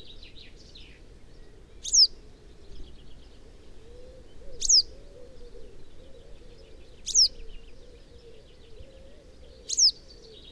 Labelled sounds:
Western Yellow Wagtail (Motacilla flava)
- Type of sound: call